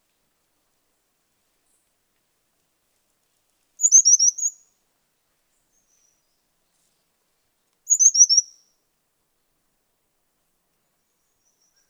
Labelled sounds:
White-winged Tanager (Piranga leucoptera)
- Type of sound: call